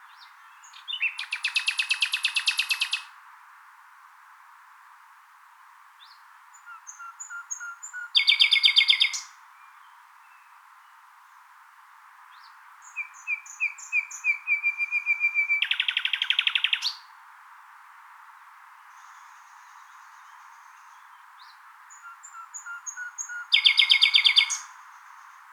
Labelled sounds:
Common Nightingale (Luscinia megarhynchos)
- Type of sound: song